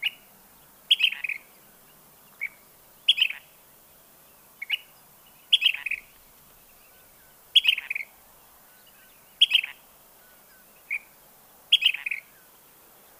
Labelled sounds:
Ash-throated Flycatcher (Myiarchus cinerascens)
- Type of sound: dawn song